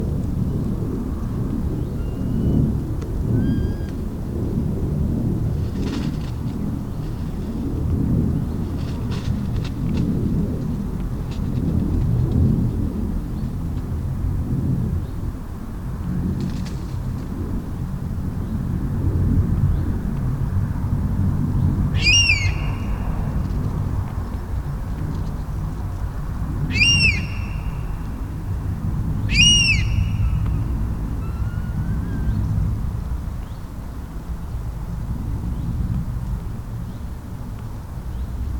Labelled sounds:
European Honey Buzzard (Pernis apivorus)
- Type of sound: call
- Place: Arrondissement de Rambouillet (near Rochefort-en-Yvelines), Yvelines, Île-de-France, France
- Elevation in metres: 140
- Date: 2021-08-02 08:20
- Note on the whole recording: at 0:02 and 0:30 : weak and exciting call as in XC712407 before usual call during 48'